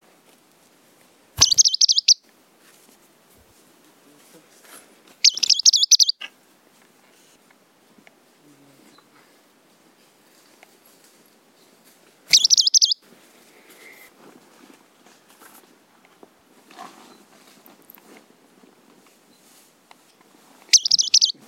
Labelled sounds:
Northern Tufted Flycatcher (Mitrephanes phaeocercus)
- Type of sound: call
- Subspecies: phaeocercus
- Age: juvenile
- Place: Estación de redeo, Mogotón, Nueva Segovia, Nicaragua
- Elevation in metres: 2000
- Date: 2018-05-14 10:30
- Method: field recording, in the hand
- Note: Mitnets station. Bird in hand. Forest between 2000 and 2500 masl